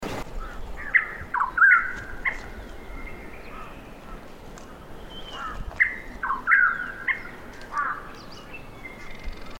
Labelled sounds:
Rusty-cheeked Scimitar Babbler (Erythrogenys erythrogenys)
- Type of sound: call
- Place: Rusi Near Nainital, India
- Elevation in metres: 1700
- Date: 2016-03-19 16:30